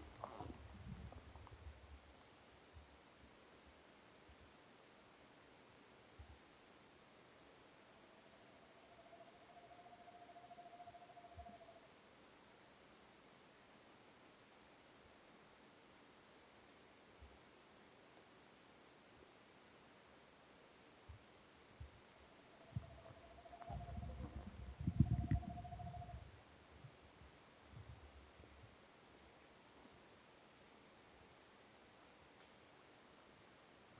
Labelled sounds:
Middle American Screech Owl (Megascops guatemalae)
- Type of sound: song
- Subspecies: hastatus
- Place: REMM-- El Chalate Grande, Sonora, MX, Mexico
- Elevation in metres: 600
- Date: 2014-12-14 06:13
- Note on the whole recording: several intervals shortened; ID presumed; perhaps interaction calls near start; several individuals, different from other recording made this morning (XC401029)